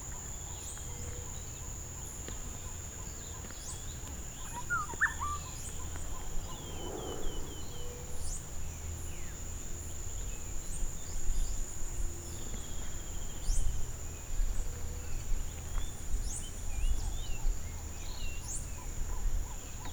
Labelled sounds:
Black-bellied Wren (Pheugopedius fasciatoventris)
- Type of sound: song